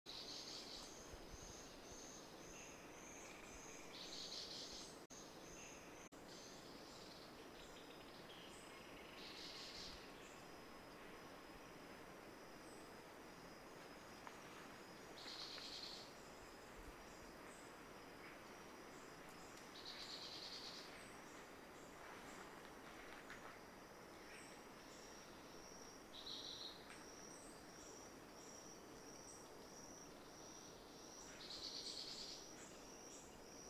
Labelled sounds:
Chestnut-bellied Euphonia (Euphonia pectoralis)
- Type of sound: song
- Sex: male
- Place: PN Iguacu, Parana state, Brazil
- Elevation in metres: 220
- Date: 2020-04-21 11:22